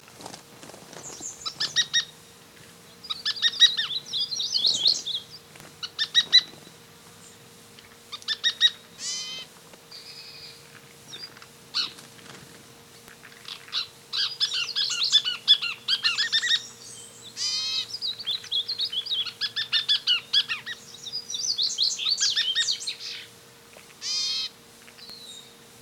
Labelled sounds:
White-whiskered Spinetail (Synallaxis candei)
- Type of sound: song
- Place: Quibor - Sanare road, Lara, Venezuela
- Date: 2000-08-06 08:00
- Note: ID certainty 100%. (Archiv. tape 115 side B track 27 seq. B)